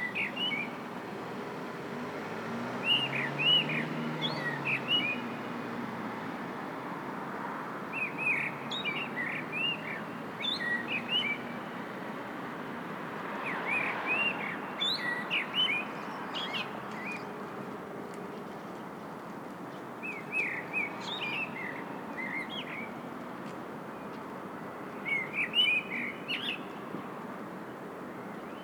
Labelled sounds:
Common Blackbird (Turdus merula)